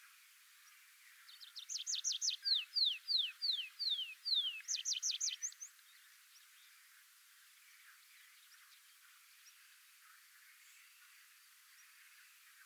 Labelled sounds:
Tree Pipit (Anthus trivialis)
- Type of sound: song
- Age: adult
- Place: Ger, Pyrénées-Atlantiques, Aquitaine, France
- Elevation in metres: 420
- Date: 2021-05-09 09:30
- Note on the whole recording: Sing, prominently, on top of a tree